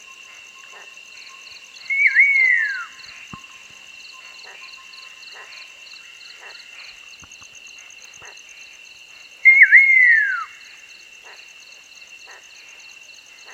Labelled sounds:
Great Eared Nightjar (Lyncornis macrotis)
- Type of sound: call
- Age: adult
- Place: Chulabhorn Dam Public Park (near Thung Phra), Khon San District, Chaiyaphum, Thailand
- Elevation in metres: 800
- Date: 2022-01-25 06:00